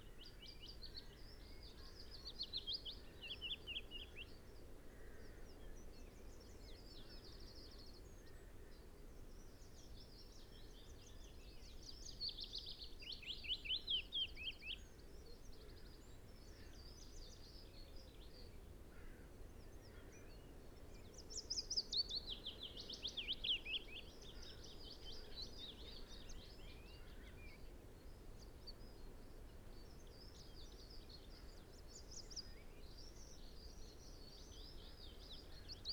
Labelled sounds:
Willow Warbler (Phylloscopus trochilus)
- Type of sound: call, song
- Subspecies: trochilus
- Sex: male
- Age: adult
- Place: Ryedale District, (near West Lutton), North Yorkshire, England, United Kingdom
- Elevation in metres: 100
- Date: 2022-04-16 07:02